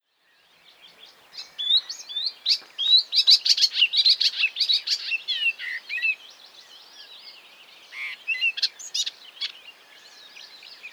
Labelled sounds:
Icterine Warbler (Hippolais icterina)
- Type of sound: song
- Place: Rõude, Lääne-Nigula Parish, Lääne maakond, Estonia
- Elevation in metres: 10
- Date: 2021-06-04 17:30